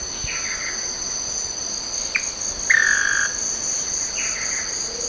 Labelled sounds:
Slaty-headed Tody-Flycatcher (Poecilotriccus sylvia)
- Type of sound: call
- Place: Karanambu Ranch, Guyana
- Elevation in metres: 90
- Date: 2012-10-28 06:30